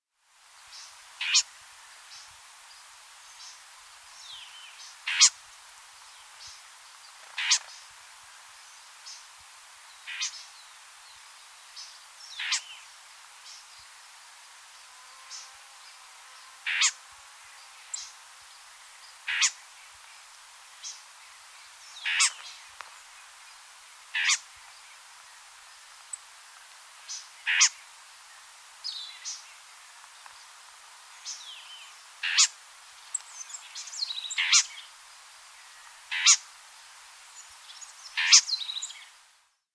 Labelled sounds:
House Wren (Troglodytes aedon)